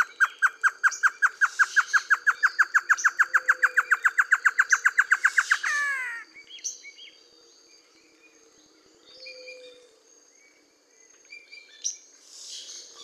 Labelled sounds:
Great Antshrike (Taraba major)
- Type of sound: song